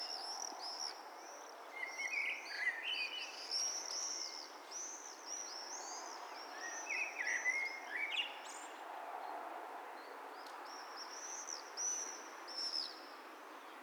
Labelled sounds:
Common Swift (Apus apus)
- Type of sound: flight call
- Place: Leszno, Leszno, Wielkopolskie, Poland
- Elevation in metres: 100
- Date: 2020-05-28 21:06
- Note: Recording modifications: High pass filter 300Hz 48dB, Gain +5. ZOOM H1n. Modified using audacity. Habitat: Urban environment, near housing estate